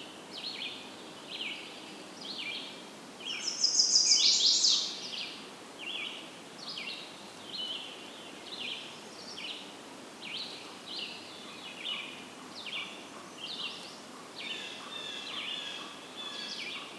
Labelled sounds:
Chestnut-sided Warbler (Setophaga pensylvanica)
- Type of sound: song